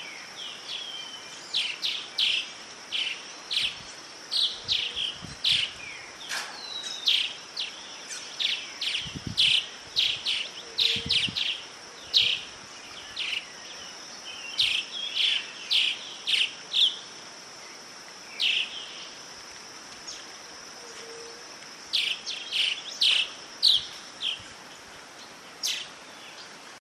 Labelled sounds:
Grey-breasted Martin (Progne chalybea)
- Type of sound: song